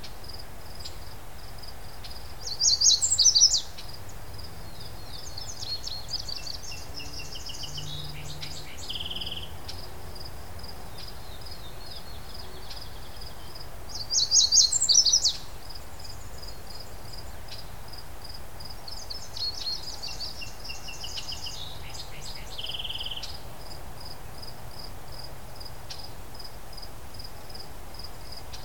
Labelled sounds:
Chestnut-sided Warbler (Setophaga pensylvanica)
- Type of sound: song